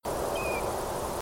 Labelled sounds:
European Golden Plover (Pluvialis apricaria)
- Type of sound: nocturnal flight call
- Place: bernissart, Belgium
- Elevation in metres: 20
- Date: 2020-08-10 01:30
- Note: Sounds trap EM172 + ZOOM H5. + 10 dB, HP Filter 1000Hz -6dB